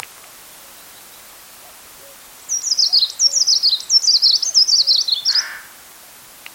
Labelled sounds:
Two-barred Warbler (Phylloscopus plumbeitarsus)
- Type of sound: song
- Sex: male
- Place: Mungunmorit, Tov, Mongolia
- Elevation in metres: 1400
- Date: 2016-06-05 12:30